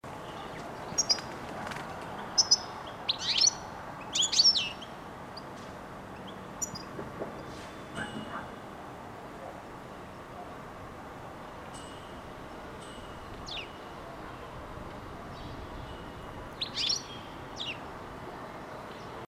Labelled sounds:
European Goldfinch (Carduelis carduelis)
- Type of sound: song
- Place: Castro Verde, Castro Verde, Beja, Portugal
- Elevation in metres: 240
- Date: 2021-11-01 12:15